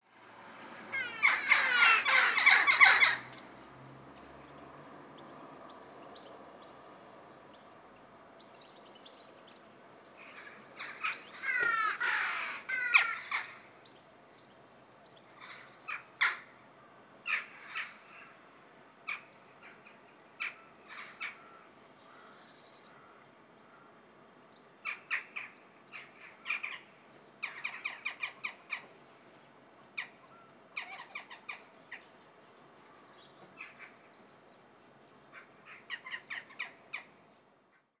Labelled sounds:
Western Jackdaw (Coloeus monedula)
- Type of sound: flight call
- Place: Cordes-sur-Ciel, Tarn, Occitanie, France
- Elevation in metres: 280
- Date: 2022-01-22 13:20
- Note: m10 + aom5024 esm